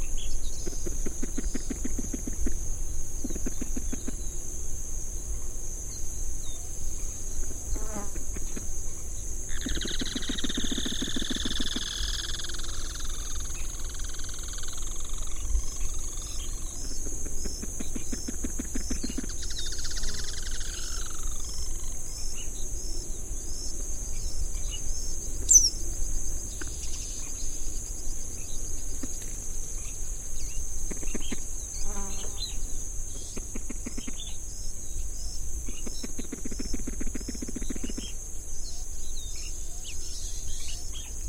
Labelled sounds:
Spotted Rail (Pardirallus maculatus)
- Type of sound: song